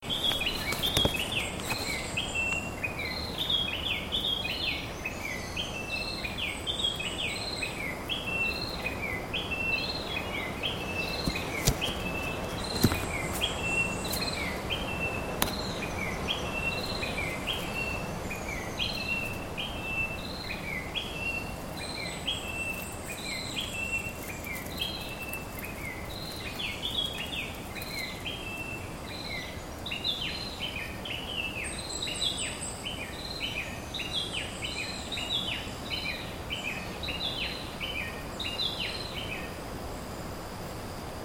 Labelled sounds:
Philippine Tailorbird (Orthotomus castaneiceps)
- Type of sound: song
- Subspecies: castaneiceps
- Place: Forest near Culasi Panay Island, Philippines
- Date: 2014-02-18 10:30
- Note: Pair of birds possible duett